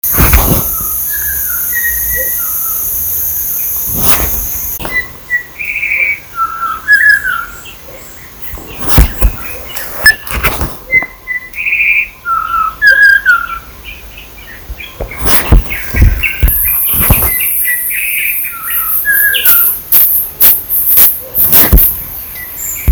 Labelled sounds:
Blue-shouldered Robin-Chat (Cossypha cyanocampter)
- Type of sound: call, subsong
- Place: Minziro, Bukoba Rural, Kagera Region, Tanzania
- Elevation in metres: 1200
- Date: 2023-02-06 07:00